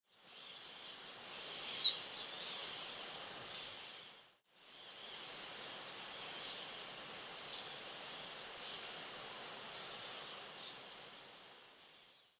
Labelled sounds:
Variable Seedeater (Sporophila corvina)
- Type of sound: calls
- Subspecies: ophthalmica
- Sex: male
- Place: Esmeraldas: Playa de Oro, village and vicinity, Río Santiago, Ecuador
- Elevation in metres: 60
- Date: 1996-08-29